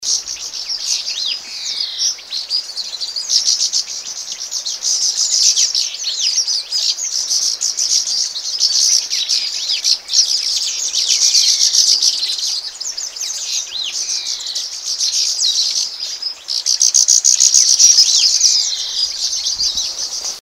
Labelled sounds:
Rufous-vented Yuhina (Yuhina occipitalis)
- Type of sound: call
- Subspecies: occipitalis
- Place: Kori La, Mongar, Bhutan
- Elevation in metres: 2000
- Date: 2012-11-19 10:00